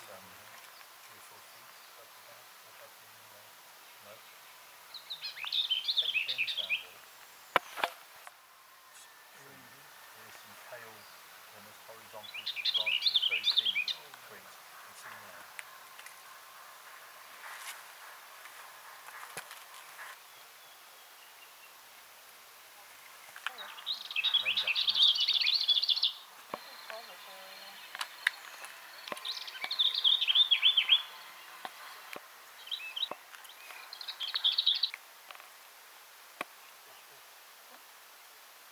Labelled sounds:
Lesser Whitethroat (Curruca curruca)
- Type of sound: song
- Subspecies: halimodendri
- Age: adult
- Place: Sukok, Parkent District, Tashkent Region, Uzbekistan
- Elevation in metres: 1500
- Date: 2023-05-10 08:00
- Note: Natural vocalizations from single individual perched in nearby bushes